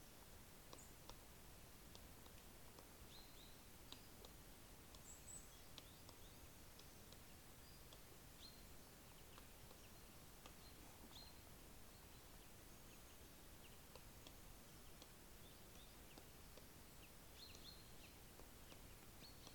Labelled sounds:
Black Woodpecker (Dryocopus martius)
- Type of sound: drumming
- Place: Arrondissement de Châteaulin (near Saint-Goazec), Finistere, Brittany, France
- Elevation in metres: 260
- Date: 2023-02-04 09:45